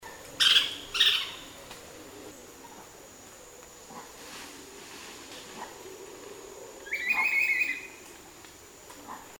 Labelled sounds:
Bright-rumped Attila (Attila spadiceus)
- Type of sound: call, song
- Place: Bosque de los Primates - Lagunilla / Morelia, Caquetá, Colombia
- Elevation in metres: 260
- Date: 2021-05-09 07:30